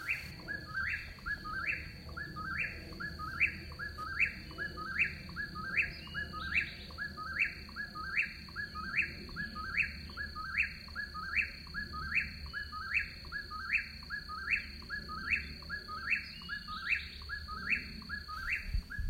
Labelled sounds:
Eastern Whip-poor-will (Antrostomus vociferus)
- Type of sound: song
- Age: adult
- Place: Soldiers Delight NEA, United States
- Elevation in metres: 180
- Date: 2018-06-10 05:02